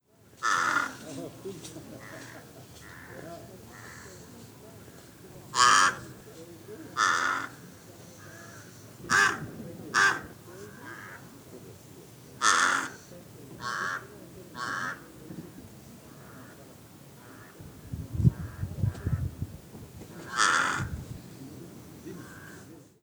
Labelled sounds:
Pied Crow (Corvus albus)
- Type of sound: call, flight call
- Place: Okaukuejo, Oshikoto Region, Namibia
- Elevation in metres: 1100
- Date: 2023-08-24 15:18